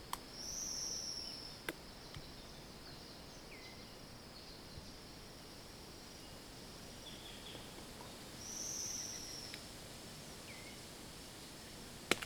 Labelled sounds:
Melanesian Thicketbird (Cincloramphus whitneyi)
- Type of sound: song